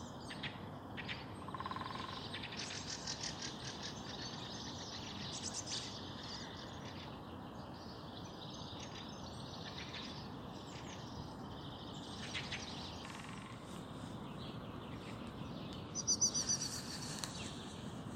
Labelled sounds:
Great Spotted Woodpecker (Dendrocopos major)
- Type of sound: drumming